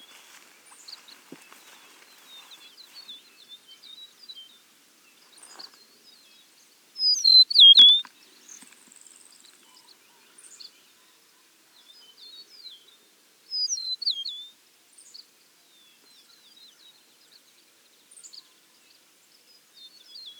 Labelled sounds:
Eastern Meadowlark (Sturnella magna)
- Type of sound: song